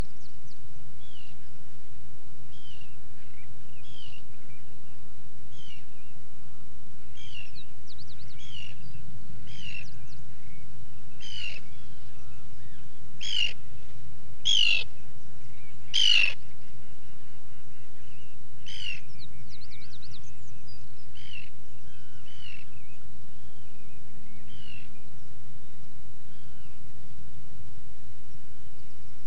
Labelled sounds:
Arctic Tern (Sterna paradisaea)
- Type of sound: flight call
- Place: Carne, Wexford, County Wexford, Ireland
- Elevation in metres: 0
- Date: 2022-07-21 07:30